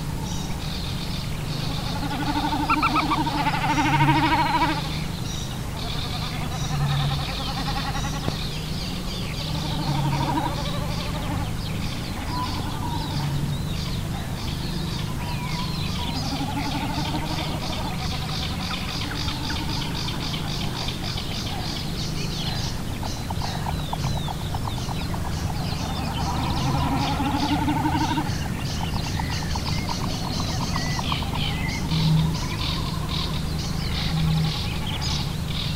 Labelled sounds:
Jack Snipe (Lymnocryptes minimus)
- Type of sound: song